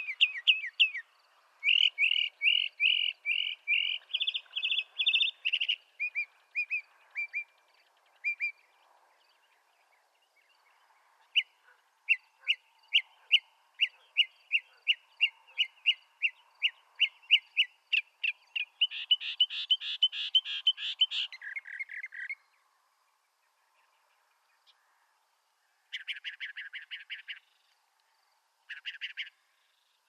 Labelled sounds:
Northern Mockingbird (Mimus polyglottos)
- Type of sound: song